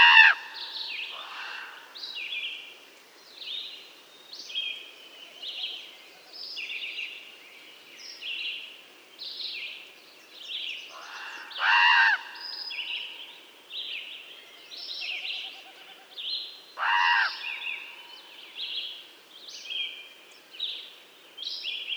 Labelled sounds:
Northern Raven (Corvus corax)
- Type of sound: call